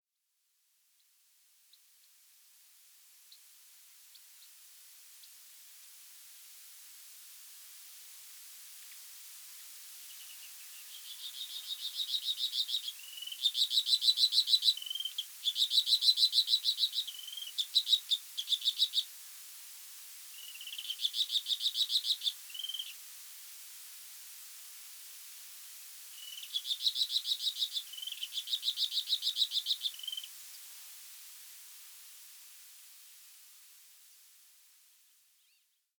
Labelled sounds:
Rufous-banded Miner (Geositta rufipennis)
- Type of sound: song
- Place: Reserva Rio Blanco, Chile
- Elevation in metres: 2400
- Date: 2022-01-08 06:30